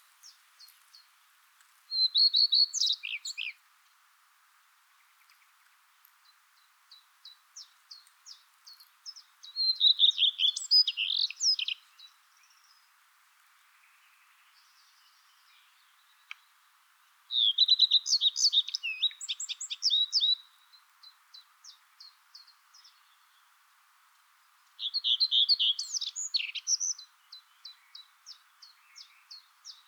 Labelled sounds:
Common Redstart (Phoenicurus phoenicurus)
- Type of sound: song